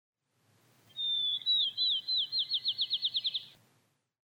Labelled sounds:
Field Sparrow (Spizella pusilla)
- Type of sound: song
- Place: Naples, NY, United States
- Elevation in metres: 50
- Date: 2008-04-19